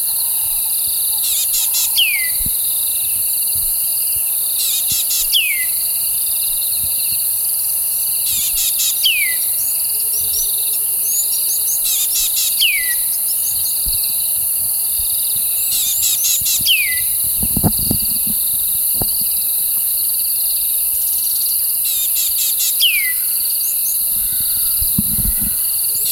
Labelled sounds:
Rattling Cisticola (Cisticola chiniana)
- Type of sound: call